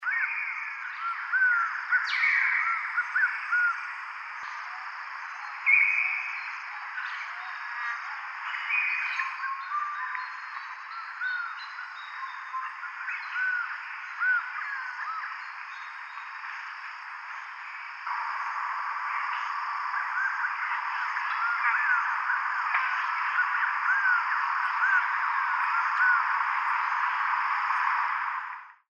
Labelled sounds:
Andaman Green Pigeon (Treron chloropterus)